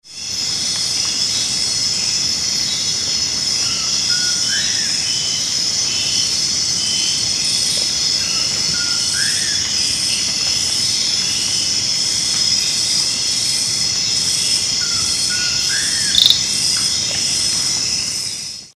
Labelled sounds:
Choco Poorwill (Nyctiphrynus rosenbergi)
- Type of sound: song
- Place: Esmeraldas: right bank Rio Santiago, above Estero Pote 7 km E Playa de Oro, Ecuador
- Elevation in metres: 330
- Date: 1999-10-21 18:25